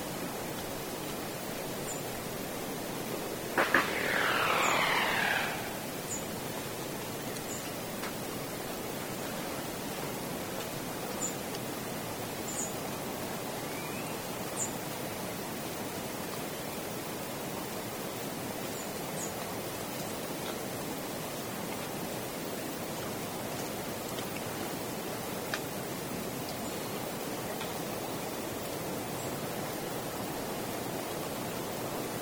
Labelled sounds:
Highland Guan (Penelopina nigra)
- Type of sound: song